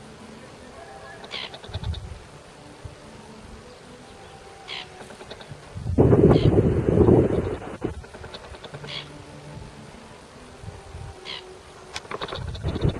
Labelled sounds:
Bay-backed Shrike (Lanius vittatus)
- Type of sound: call
- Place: Pandharpur, Solapur, Maharashtra, India
- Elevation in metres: 460
- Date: 2012-07-08 05:30